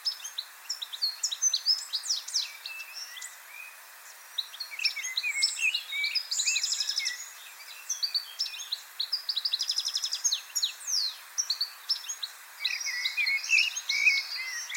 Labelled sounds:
European Goldfinch (Carduelis carduelis)
- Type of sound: song